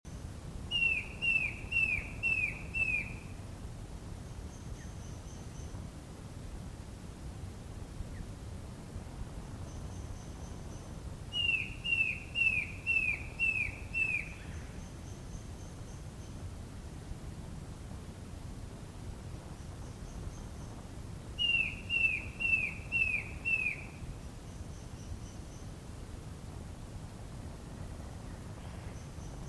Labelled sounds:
Blue-lored Antbird (Percnostola immaculata)
- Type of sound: song
- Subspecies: immaculata
- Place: La Soledad Tunnel, 20 km NW Barinitas, Barinas, Venezuela
- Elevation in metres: 1630
- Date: 1986-01-07 07:35